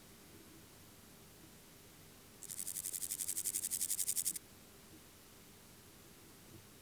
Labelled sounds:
Lesser Mottled Grasshopper (Stenobothrus stigmaticus)
- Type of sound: calling song
- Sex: male
- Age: adult
- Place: N.P.Veluwezoom, Beekhuizerhei, Netherlands
- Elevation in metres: 85
- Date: 1992-09-09
- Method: studio recording
- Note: op 0.14, iets langzaam